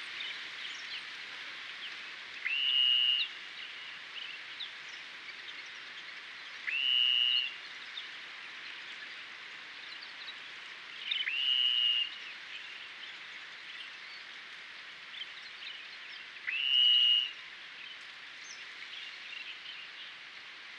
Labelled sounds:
Brubru (Nilaus afer)
- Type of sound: song